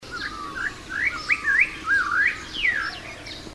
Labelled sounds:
Striated Laughingthrush (Grammatoptila striata)
- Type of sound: song
- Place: pangot uttrakhand, India
- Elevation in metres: 1300
- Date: 2012-05-22